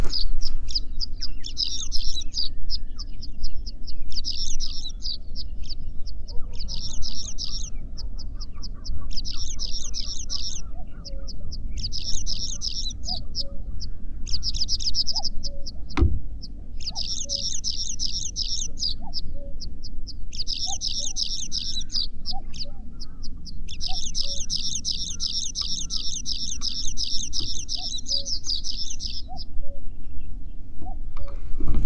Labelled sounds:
Blyth's Pipit (Anthus godlewskii)
- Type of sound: song
- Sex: male
- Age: adult
- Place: Ulaanbaatar, Xan-Uul, Ulaanbaatar, Mongolia
- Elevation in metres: 1500
- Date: 2023-06-06 05:17